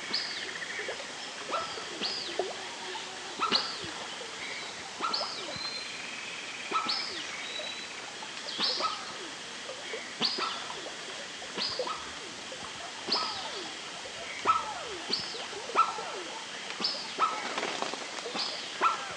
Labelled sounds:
Bare-faced Curassow (Crax fasciolata)